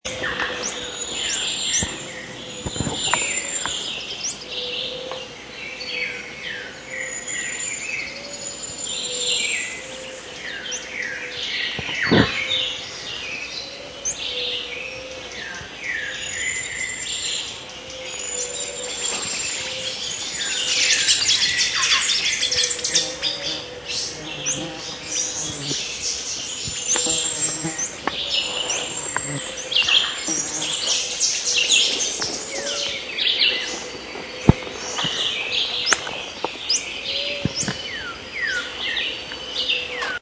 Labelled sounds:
Rufous-breasted Hermit (Glaucis hirsutus)
- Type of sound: call
- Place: Reserva Biológica de Saltinho, Tamandaré, Pernambuco, Brazil
- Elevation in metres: 140
- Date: 2006-02-18 08:10
- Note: Two individuals in persecution in the edge of the forest